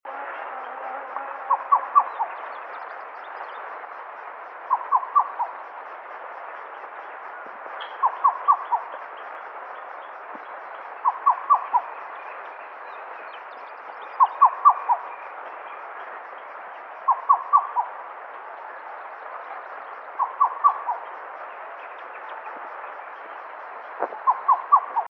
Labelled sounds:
Madagascar Cuckoo (Cuculus rochii)
- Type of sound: song
- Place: Ifaty (Mossa park), ca 26 km N of Toliara, Toliara Prov., Madagascar
- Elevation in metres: 20
- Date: 2010-11-06 6:44